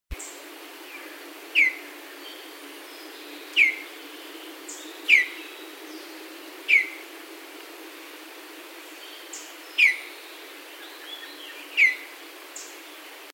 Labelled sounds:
Baltimore Oriole (Icterus galbula)
- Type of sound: call
- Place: Palmyra, NJ, United States
- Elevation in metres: 5
- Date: 2007-06-17